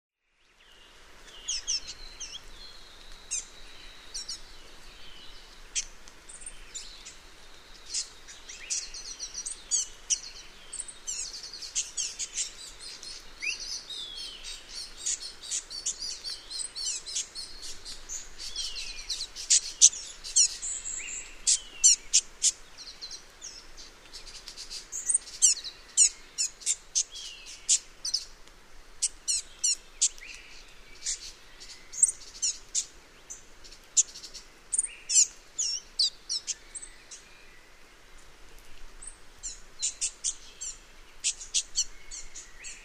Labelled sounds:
Tasmanian Thornbill (Acanthiza ewingii)
- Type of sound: call
- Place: Waterfall Creek State Reserve, Bruny, Tasmania, Australia
- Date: 2023-10-31 07:00